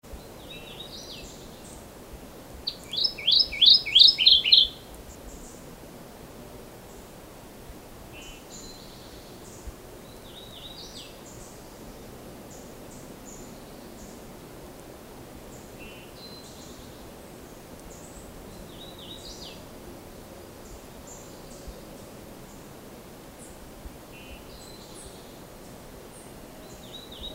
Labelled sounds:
Kentucky Warbler (Geothlypis formosa)
- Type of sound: song
- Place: Cross Mountain, Norris, Tenessee, United States
- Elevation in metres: 1000
- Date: 2011-06-01